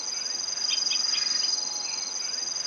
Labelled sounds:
Masked Duck (Nomonyx dominicus)
- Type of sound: call
- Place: Cristianópolis, Fazenda Marco Polo - Goiás, Brazil
- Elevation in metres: 800
- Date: 2022-07-08 17:58